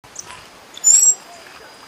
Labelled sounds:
Chestnut-backed Tanager (Stilpnia preciosa)
- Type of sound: song
- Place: Pousada Caminhos do Caracol, Canela, Rio Grande do Sul, Brazil
- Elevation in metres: 700
- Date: 2018-03-08 11:23